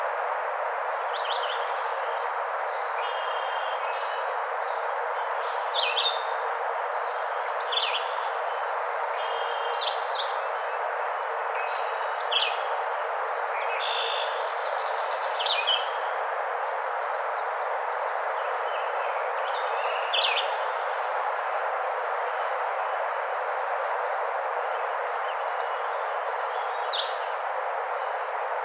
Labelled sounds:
Philadelphia Vireo (Vireo philadelphicus)
- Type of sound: song
- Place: Watchung Reservation (near Mountainside), Union County, New Jersey, United States
- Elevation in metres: 100
- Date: 2021-06-18 07:30
- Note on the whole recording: Repeating phrases in a short period differentiate from Red-eyed Vireo. Hardwood Forest